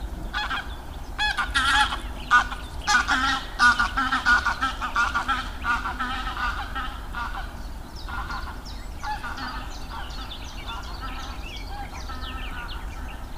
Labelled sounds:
Greylag Goose (Anser anser)
- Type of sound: flight call
- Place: Linden, Cuijk, Noord-Brabant, Netherlands
- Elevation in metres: 10
- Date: 2021-04-29 08:36